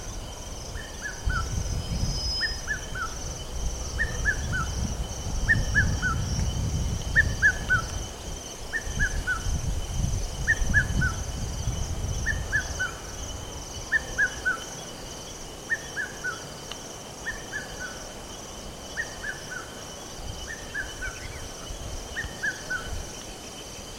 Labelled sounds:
Red-chested Cuckoo (Cuculus solitarius)
- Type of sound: song
- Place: Xanadu Farm, Lusaka, Zambia
- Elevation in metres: 1300
- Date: 2012-12-23 18:30
- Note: Farming area